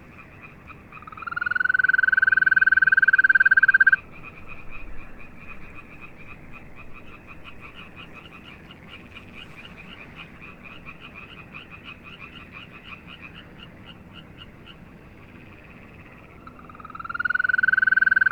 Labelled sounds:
Green Toad (Bufotes viridis)
- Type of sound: advertisement call